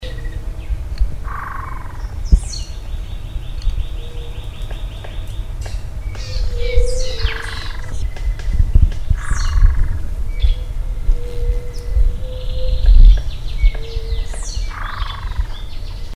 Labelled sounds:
Black-backed Antshrike (Thamnophilus melanonotus)
- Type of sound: song
- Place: Parque Nacional Natural Macuira, Colombia
- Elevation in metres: 500
- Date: 2005-07-05 08:00